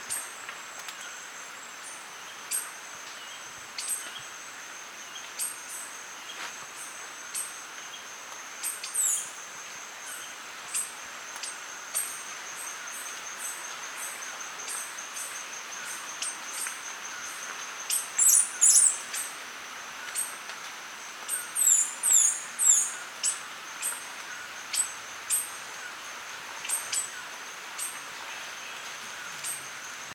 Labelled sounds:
Grey-headed Tanager (Eucometis penicillata)
- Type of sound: call